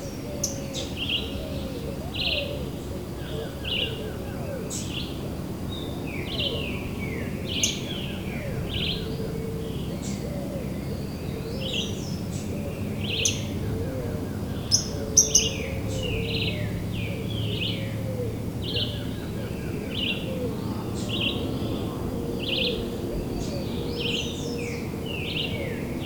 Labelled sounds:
Yellow-lored Tody-Flycatcher (Todirostrum poliocephalum)